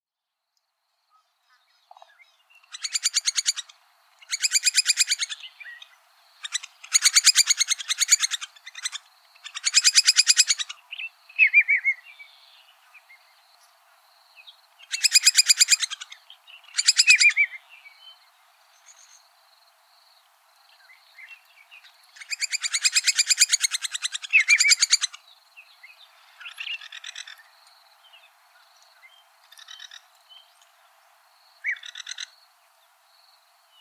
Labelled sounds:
Cardinal Woodpecker (Dendropicos fuscescens)
- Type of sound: call
- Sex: female
- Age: adult
- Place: City of Matlosana (near Klerksdorp), Southern DC, North West, South Africa
- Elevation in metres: 1300
- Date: 2021-12-23 16:30
- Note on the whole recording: Calling from thorn tree. Noise reduction done